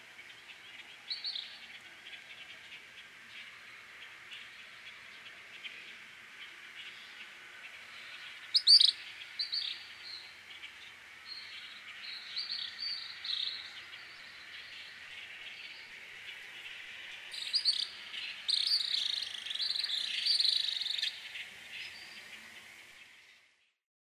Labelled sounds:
Grey Kingbird (Tyrannus dominicensis)